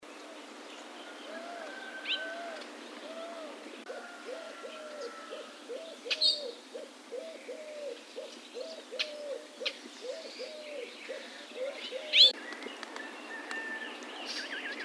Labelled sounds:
Eurasian Collared Dove (Streptopelia decaocto)
- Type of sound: call, song
- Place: El Rosario, Baja California, Mexico
- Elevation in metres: 0
- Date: 2006-05-07 07:15